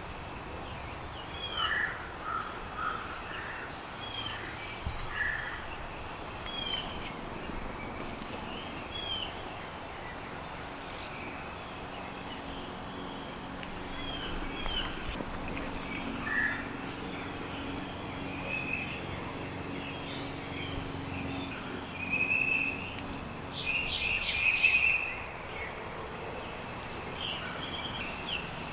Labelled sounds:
Cape May Warbler (Setophaga tigrina)
- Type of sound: song